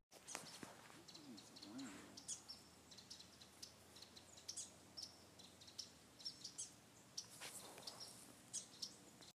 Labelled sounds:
Winter Wren (Troglodytes hiemalis)
- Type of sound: call
- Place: Brackettville, Kinney, Texas, United States
- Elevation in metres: 500
- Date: 2014-12-29 09:30